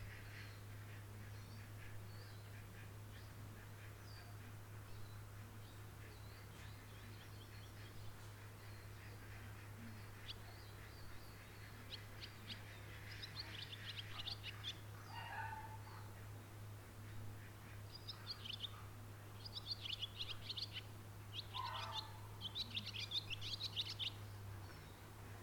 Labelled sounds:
Barn Swallow (Hirundo rustica)